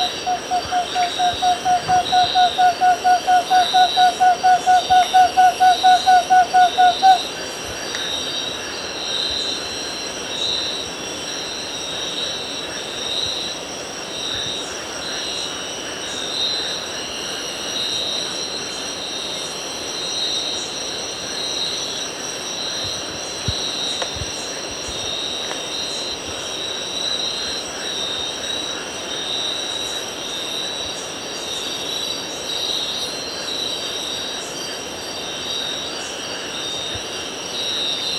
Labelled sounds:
Rufescent Screech Owl (Megascops ingens)
- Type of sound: song